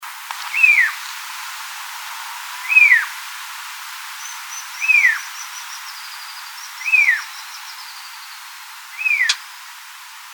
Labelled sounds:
Ocellated Tapaculo (Acropternis orthonyx)
- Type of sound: song
- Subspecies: infuscatus
- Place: Reserva Yanacocha, Pichincha, Ecuador
- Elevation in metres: 3500
- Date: 2001-04-20 17:00